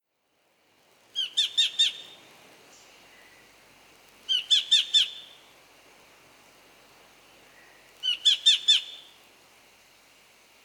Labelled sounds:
Collared Kingfisher (Todiramphus chloris)
- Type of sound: call
- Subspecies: collaris
- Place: St. Paul's Subterranean national park, Palawan, Philippines
- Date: 1985-04-05 15:00